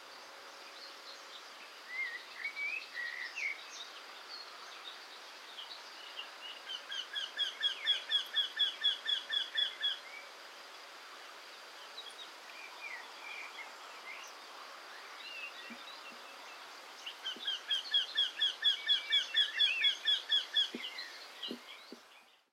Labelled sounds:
Eurasian Wryneck (Jynx torquilla)
- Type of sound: song